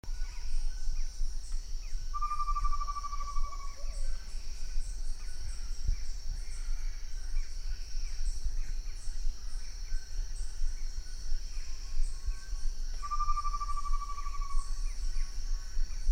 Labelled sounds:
Amazonian Pygmy Owl (Glaucidium hardyi)
- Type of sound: song
- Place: Manaus, Amazonas, Brazil
- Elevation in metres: 120
- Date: 2011-01-23 07:00